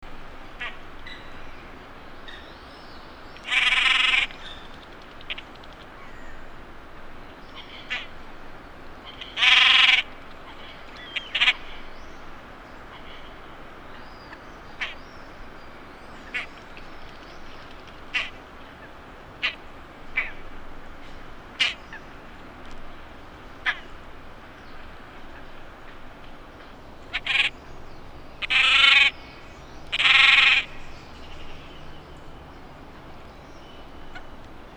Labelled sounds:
Great Crested Grebe (Podiceps cristatus)
- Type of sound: parades
- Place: Paris, Paris, Île-de-France, France
- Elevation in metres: 60
- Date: 2006-10-26 09:30